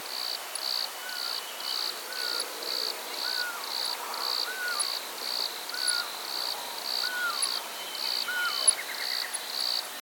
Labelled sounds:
Great Spotted Cuckoo (Clamator glandarius)
- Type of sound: nocturnal flight call
- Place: Solsonès (near Solsona), Lleida, Catalunya, Spain
- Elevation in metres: 700
- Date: 2021-06-06 02:30